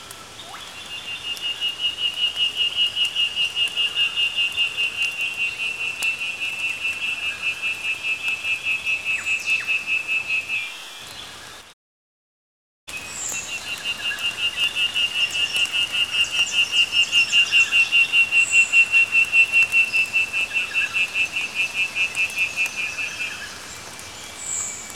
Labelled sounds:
Common Cicadabird (Edolisoma tenuirostre)
- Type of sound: song
- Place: Barkers Vale, Kyogle Council, New South Wales, Australia
- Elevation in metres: 360
- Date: 2021-01-10 06:30